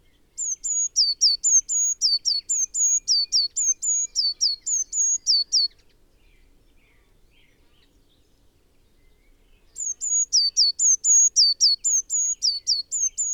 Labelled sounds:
Eurasian Blue Tit (Cyanistes caeruleus)
- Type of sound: call